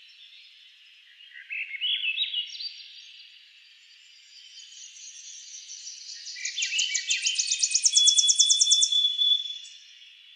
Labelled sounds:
White-throated Sparrow (Zonotrichia albicollis)
- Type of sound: song